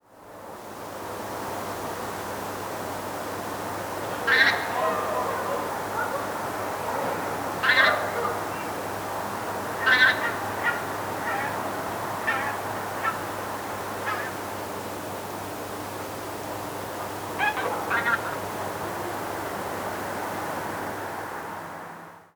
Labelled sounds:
Tundra Bean Goose (Anser serrirostris)
- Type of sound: nocturnal flight call
- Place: Tartu, Tartu City, Tartu maakond, Estonia
- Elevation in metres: 70
- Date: 2022-09-28 23:30